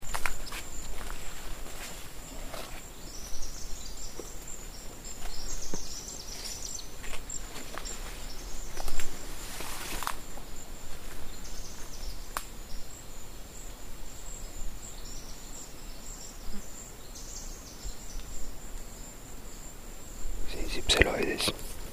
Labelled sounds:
Sick's Swift (Chaetura meridionalis)
- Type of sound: song
- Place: Sendero El Negrito, PN Calilegua, Jujuy, Argentina
- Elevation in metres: 700
- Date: 2013-01-27 18:00